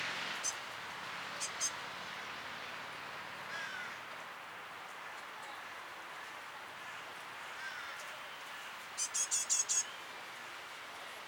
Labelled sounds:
Great Tit (Parus major)
- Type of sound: begging call, call
- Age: juvenile
- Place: Jardin des Plantes, Paris, Île-de-France, France
- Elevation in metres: 40
- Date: 2019-05-18 12:30
- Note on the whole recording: Baby Great Tit being fed by its parents in a public park. Background noise: loud hum from nearby traffic Distance: <2m Equipment: Tascam DR-100MKIII + Sennheiser ME66/K6 + Rycote Super Softie Edits: -6dB high-pass filter at 2800Hz